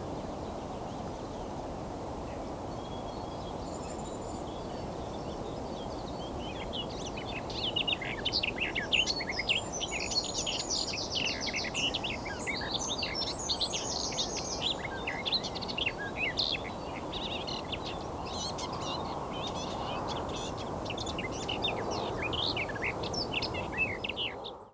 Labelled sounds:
Garden Warbler (Sylvia borin)
- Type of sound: song